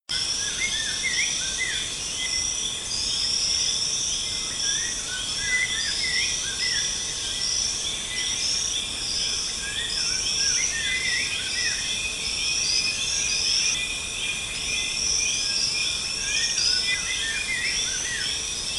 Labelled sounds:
African Hill Babbler (Sylvia abyssinica)
- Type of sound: song
- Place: Kisinga Rugaro Forest Reserve (aka - Kisinga Lugano), Tanzania
- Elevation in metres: 2160
- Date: 1992-02-08 06:24
- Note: One bird answering another on a distance